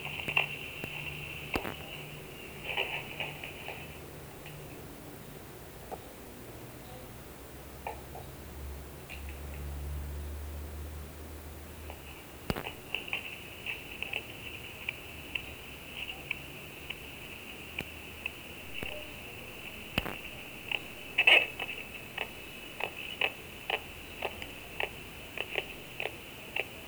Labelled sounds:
Poecilimon inflatus
- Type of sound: calling song